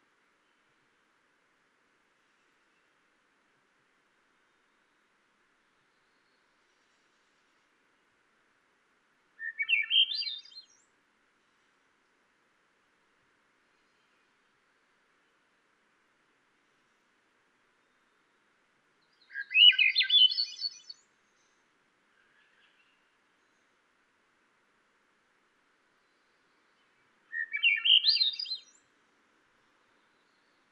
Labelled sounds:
Swainson's Thrush (Catharus ustulatus)
- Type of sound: song